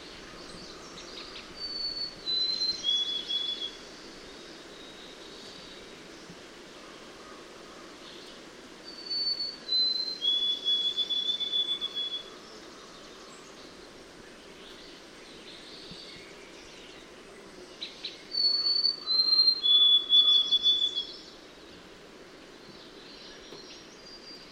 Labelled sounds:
White-throated Sparrow (Zonotrichia albicollis)
- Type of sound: song